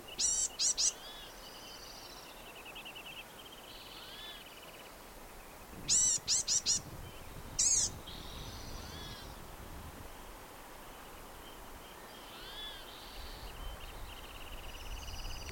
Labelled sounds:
Blue-grey Gnatcatcher (Polioptila caerulea)
- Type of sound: call
- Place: Blue Ridge Road, Solano County, California, United States
- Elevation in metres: 800
- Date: 2017-05-05 06:00